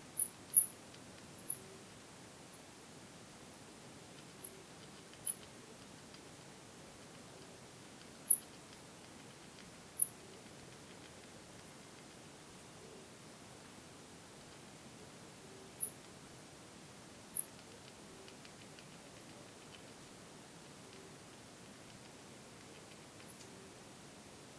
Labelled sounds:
Long-eared Owl (Asio otus)
- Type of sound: song